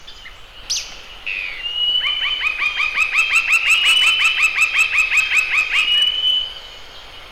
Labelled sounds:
Lineated Woodpecker (Dryocopus lineatus)
- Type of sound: call, long call
- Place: Lower Rio Caura area, Bolivar 50 -, Venezuela
- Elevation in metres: 100
- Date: 1997-03-25 10:00